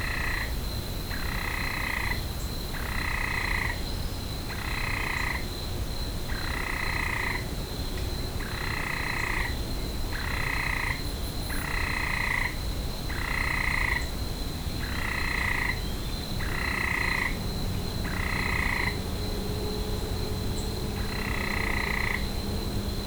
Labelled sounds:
Stiles's Tapaculo (Scytalopus stilesi)